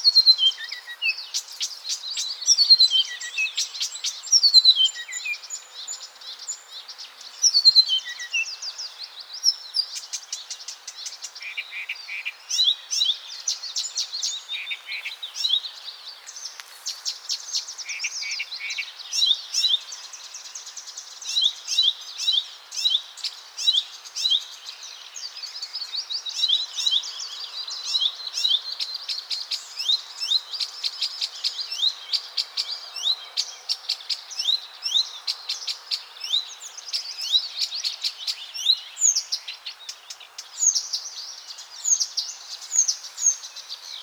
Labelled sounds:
Blyth's Reed Warbler (Acrocephalus dumetorum)
- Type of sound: song